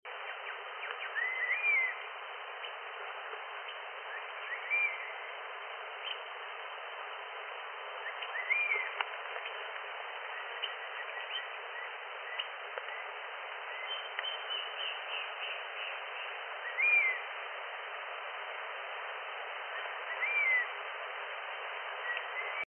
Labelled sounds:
Black Hawk-Eagle (Spizaetus tyrannus)
- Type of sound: flight call
- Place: Caño Lagunilla - Morelia, Caquetá, Colombia
- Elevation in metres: 240
- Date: 2021-05-01 13:00